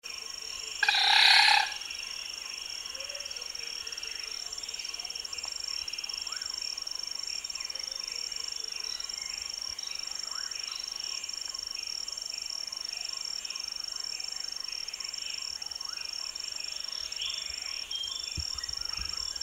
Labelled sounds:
Grey-headed Broadbill (Smithornis sharpei)
- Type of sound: song
- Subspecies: zenkeri
- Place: Mankon Sacred Forest, Mankon, Cameroon
- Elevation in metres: 1300
- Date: 2012-04-03
- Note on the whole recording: Doing song flight from deep cover, eventually seen through a small gap